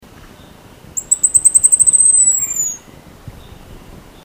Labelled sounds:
Green-and-black Fruiteater (Pipreola riefferii)
- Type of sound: song
- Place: Abra Patricia, Peru
- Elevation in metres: 2300